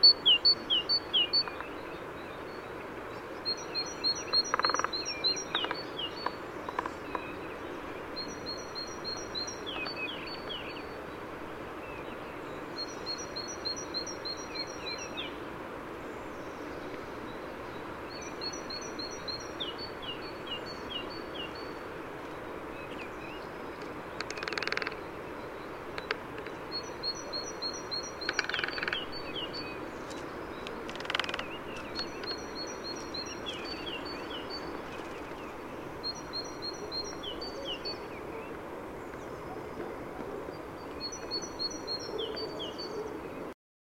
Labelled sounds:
Lesser Spotted Woodpecker (Dryobates minor)